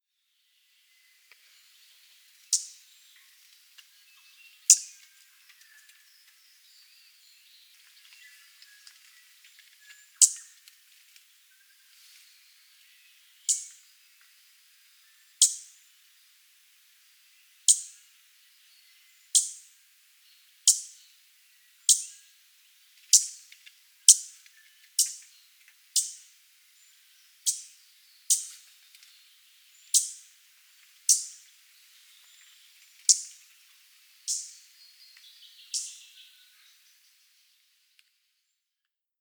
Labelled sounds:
Stitchbird (Notiomystis cincta)
- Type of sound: call
- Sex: male
- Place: Sanctuary Mountain (near Pukeatua), Waipa District, Waikato, New Zealand
- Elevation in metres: 300
- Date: 2018-09-24 09:30
- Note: 'Stitch' call. Natural vocalisation of a male around a sugar feeder. Several other males were calling in the wider area and a Bellbird had just visited the feeder where the Stitchbird was. General location given, the bird was recorded at sugar feeder in the Southern Enclosure